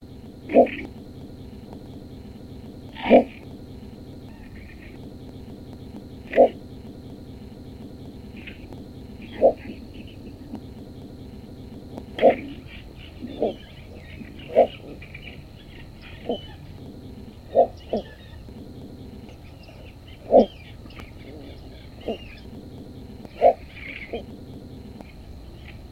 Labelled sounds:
Little Bittern (Ixobrychus minutus)
- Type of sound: song
- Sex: male
- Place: Sultan Marshes, Kayseri, Turkey
- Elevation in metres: 1100
- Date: 2007-05-24 06:30